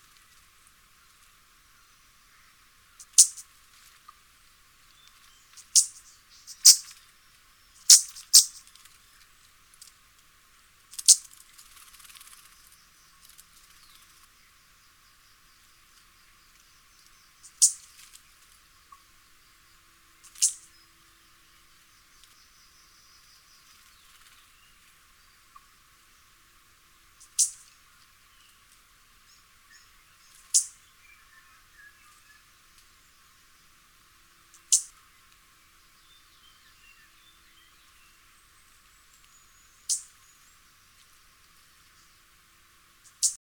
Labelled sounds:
Stitchbird (Notiomystis cincta)
- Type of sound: call